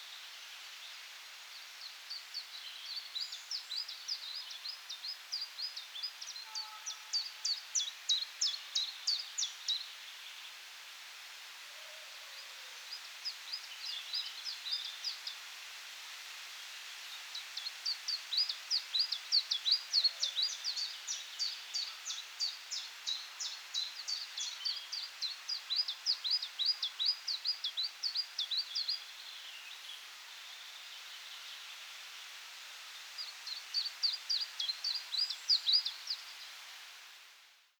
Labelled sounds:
Common Chiffchaff (Phylloscopus collybita)
- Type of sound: song